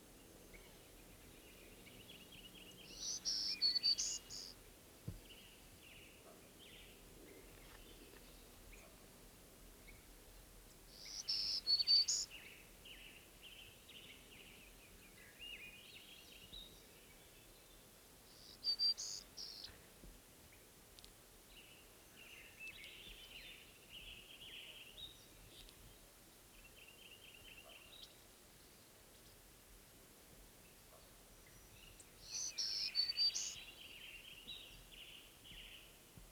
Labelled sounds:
Black-throated Green Warbler (Setophaga virens)
- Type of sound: song